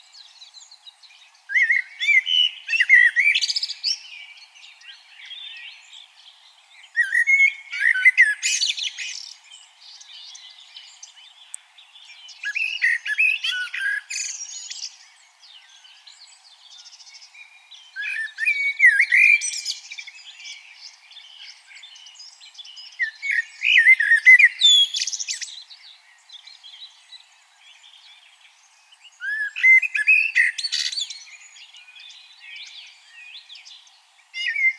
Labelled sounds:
Common Blackbird (Turdus merula)
- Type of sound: song